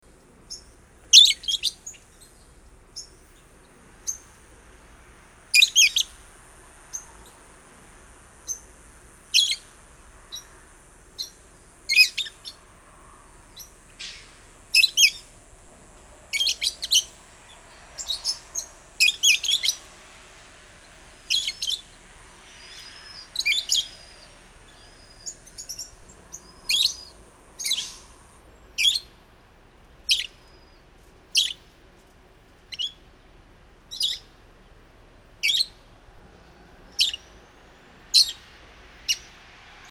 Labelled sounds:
Rosy-faced Lovebird (Agapornis roseicollis)
- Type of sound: call
- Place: Encanto Park, Phoenix, Maricopa Co., Arizona, United States
- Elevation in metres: 340
- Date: 2014-08-28 09:50
- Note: natural vocalization; calls from the same pair as in XC267027, perched near the top of a palm tree